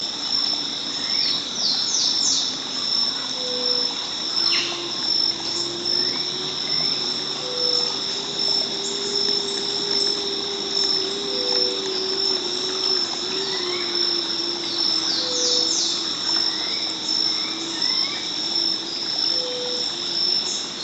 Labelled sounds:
Golden-crowned Warbler (Basileuterus culicivorus)
- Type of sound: song
- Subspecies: austerus
- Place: Santa María, Boyacá, Colombia
- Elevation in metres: 800
- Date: 2016-04-24 06:00